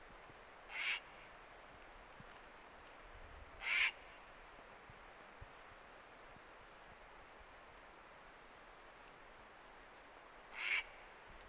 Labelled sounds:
Grey Heron (Ardea cinerea)
- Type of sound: flight call
- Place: Karpacz, jeleniogórski, Lower Silesian Voivodeship, Poland
- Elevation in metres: 1400
- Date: 2020-08-31 19:48
- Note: Comments: None. Recording modifications: No edits. Recorded using Olympus LS-P1. Habitat (inc. vegetation and level): Mountain pass, bird flying above. Behaviour: Bird calling while flying south. Sex (with ID cues): None. Weather and other conditions: Cloudy evening. Comments on other birds: None